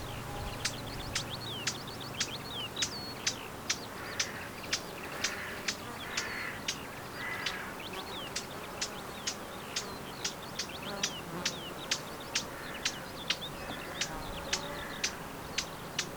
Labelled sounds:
Lesser Whitethroat (Curruca curruca)
- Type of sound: call